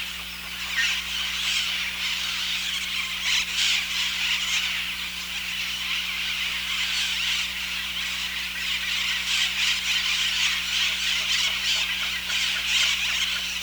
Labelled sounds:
Blue-crowned Parakeet (Thectocercus acuticaudatus)
- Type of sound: flight call